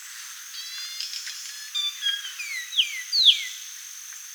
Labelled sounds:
Dark-backed Weaver (Ploceus bicolor)
- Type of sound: song
- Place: Vikongwa camp and general area, Ndundulu, Udzungwa Mts, Tanzania
- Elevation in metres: 1475
- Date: 2018-11-02 12:45